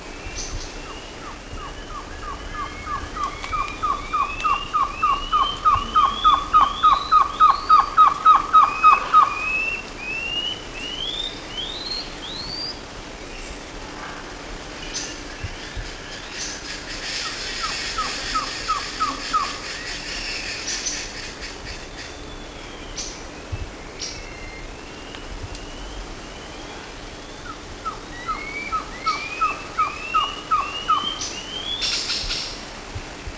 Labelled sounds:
Green-backed Trogon (Trogon viridis)
- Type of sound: call
- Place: Noel Kempff Mercado National Park, El Ecanto, Bolivia
- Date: 2002-11-27 06:15
- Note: two bouts of calling by male. Habitat: Evergreen lowland forest, Terra firme forest. Ref: NKM12A150